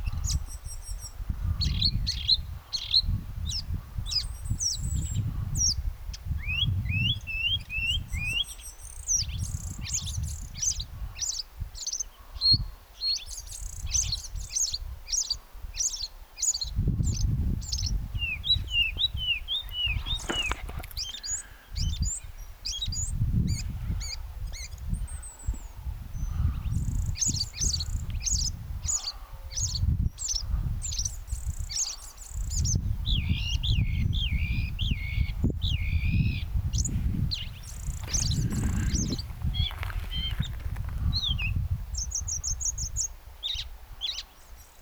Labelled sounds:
Kalahari Scrub Robin (Cercotrichas paena)